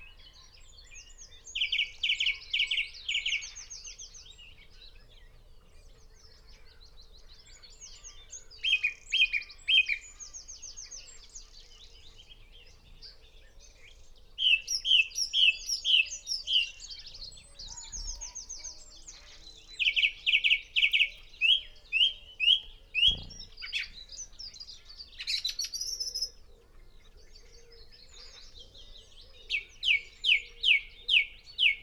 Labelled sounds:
Song Thrush (Turdus philomelos)
- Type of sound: song